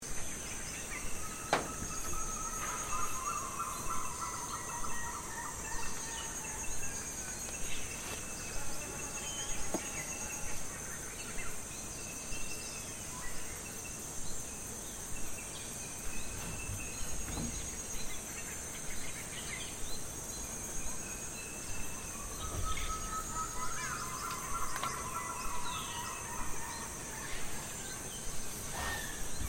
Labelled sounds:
Red-billed Dwarf Hornbill (Lophoceros camurus)
- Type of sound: flight call, song
- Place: Lobeke National park, Petite Savana, platform, Cameroon
- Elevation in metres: 420
- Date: 2019-03-14 08:30
- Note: I heard several males on canopy in forest interior. Recording distance was perhaps 40 meters